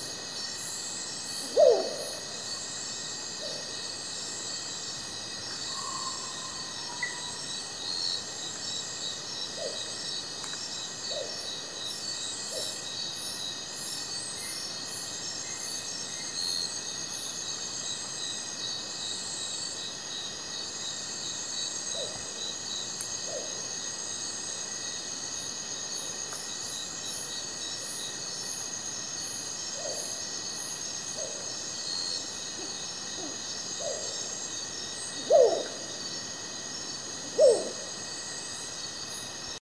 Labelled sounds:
Mottled Owl (Strix virgata)
- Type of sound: song